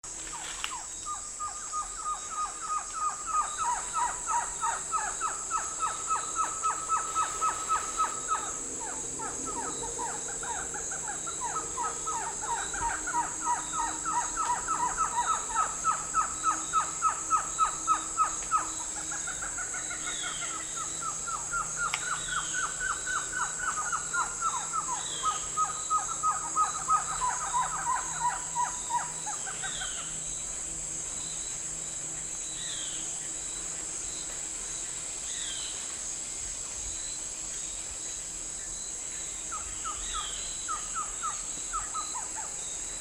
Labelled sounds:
Green-backed Trogon (Trogon viridis)
- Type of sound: song
- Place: Yarina Lodge, Rio Napo, Orellana, Ecuador
- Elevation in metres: 320
- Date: 2017-01-16 09:30
- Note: A group of three males, three to four meters up in small trees near lagoon. Recording unmodified